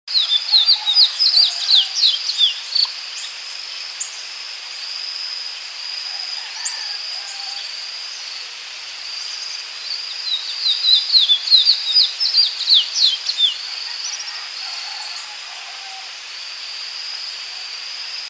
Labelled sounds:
Thick-billed Seed Finch (Sporophila funerea)
- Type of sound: song
- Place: Cristal, Esmeraldas, Ecuador
- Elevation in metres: 1160
- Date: 2007-05-04 06:15
- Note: First few notes were cut off